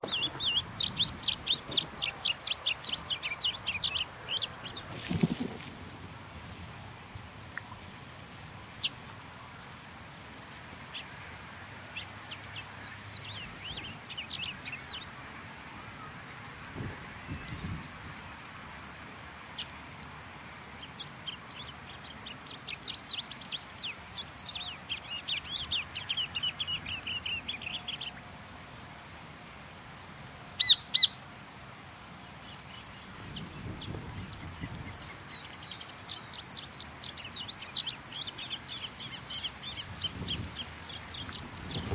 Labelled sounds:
Rusty-collared Seedeater (Sporophila collaris)
- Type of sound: song
- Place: Laguna Setubal, margen derecho (W), Santa Fe, Santa Fe, Argentina
- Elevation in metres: 15
- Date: 2011-03-18 17:30
- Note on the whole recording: Cantando en el juncal de la orilla